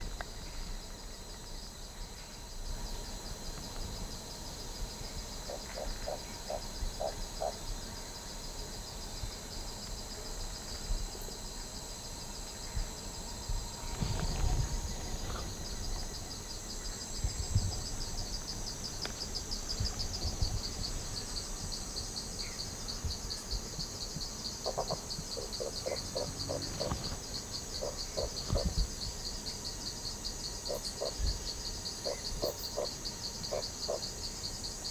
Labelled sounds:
Large-tailed Nightjar (Caprimulgus macrurus)
- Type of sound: call
- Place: Boeng Char, Sambour, Kratié Province, Cambodia
- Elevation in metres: 60
- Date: 2018-05-14 19:00